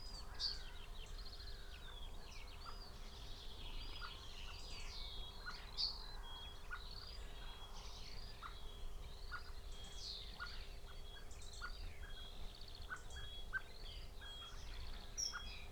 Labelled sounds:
Willow Warbler (Phylloscopus trochilus)